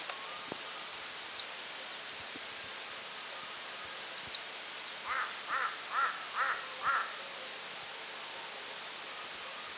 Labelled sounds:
Grey-sided Bush Warbler (Cettia brunnifrons)
- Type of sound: song
- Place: Darjeeling (near Singalila Forest), West Bengal, India
- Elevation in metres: 3100
- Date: 1989-05-18 16:00
- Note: Open rhododendron forest slope in drizzle and fog, at Kalipokhari